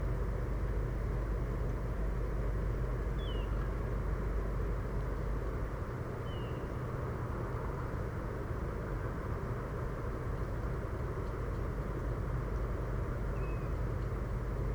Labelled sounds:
European Golden Plover (Pluvialis apricaria)
- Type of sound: nocturnal flight call
- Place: Saint-Junien, Haute-Vienne, Nouvelle-Aquitaine, France
- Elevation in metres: 220
- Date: 2024-03-13 03:34
- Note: Maybe a Charadrius dubius ? Thank you for your help